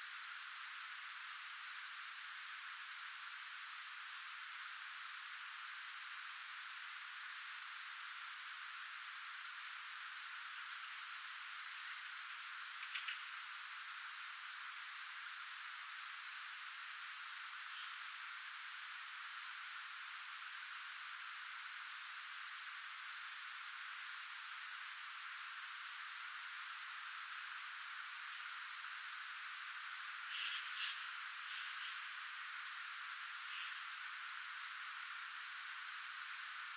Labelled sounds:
Eurasian Jay (Garrulus glandarius)
- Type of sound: call